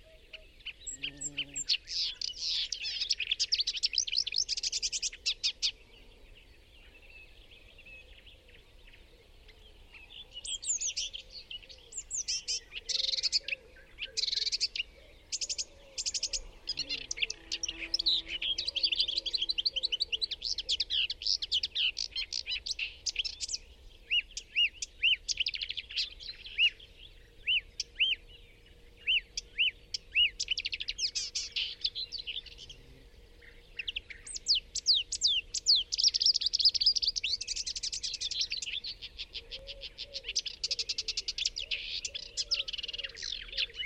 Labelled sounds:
Marsh Warbler (Acrocephalus palustris)
- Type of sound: song